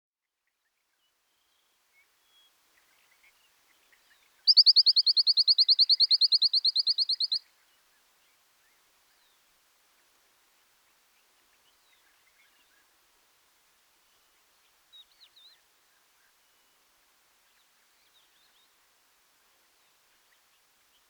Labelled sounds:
Pleske's Ground Jay (Podoces pleskei)
- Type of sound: song
- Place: Khar Turan National Park (near Biyārjomand), Shahrud, Semnan, Iran
- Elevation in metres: 1100
- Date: 2017-04-19 07:02